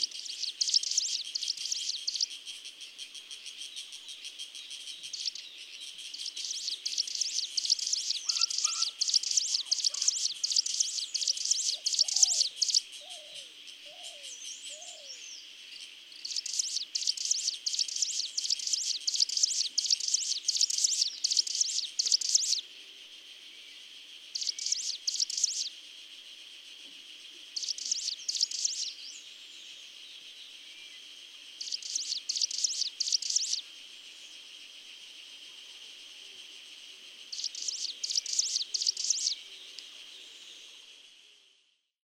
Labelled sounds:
Himalayan Prinia (Prinia crinigera)
- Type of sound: song